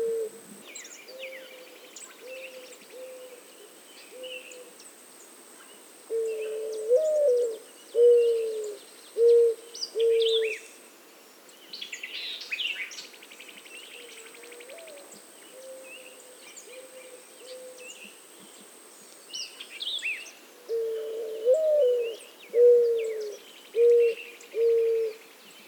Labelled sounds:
Mourning Dove (Zenaida macroura)
- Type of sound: song